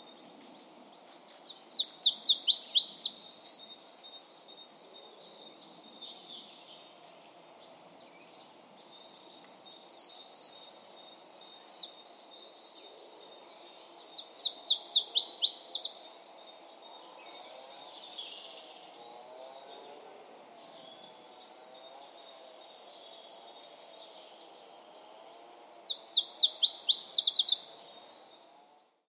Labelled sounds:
Iberian Chiffchaff (Phylloscopus ibericus)
- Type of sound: song